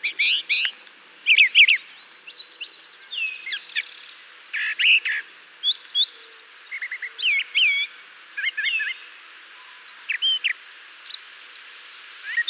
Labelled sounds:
Brown Thrasher (Toxostoma rufum)
- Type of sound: song